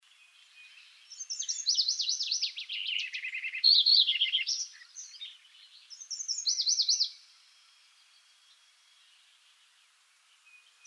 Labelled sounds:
Lincoln's Sparrow (Melospiza lincolnii)
- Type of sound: song
- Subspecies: lincolnii
- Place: Swan Lake Provincial Park, British Columbia, Canada
- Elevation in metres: 750
- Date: 2014-06-14 04:46